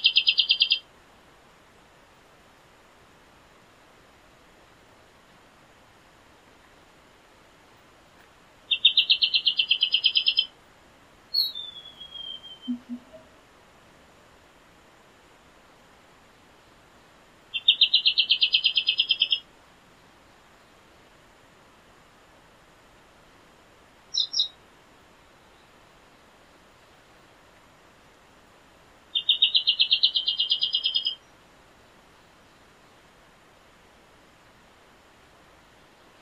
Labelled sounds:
Pacific Antwren (Myrmotherula pacifica)